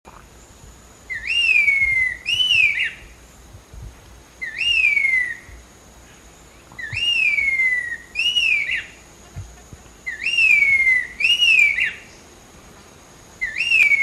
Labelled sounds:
Cinnamon Attila (Attila cinnamomeus)
- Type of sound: song
- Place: near Mishana Village, Peru
- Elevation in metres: 100
- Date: 2006-01-24
- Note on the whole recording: Varzea. different song types